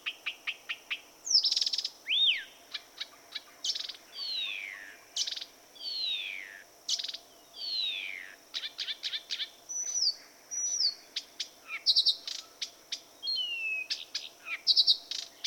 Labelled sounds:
Blyth's Reed Warbler (Acrocephalus dumetorum)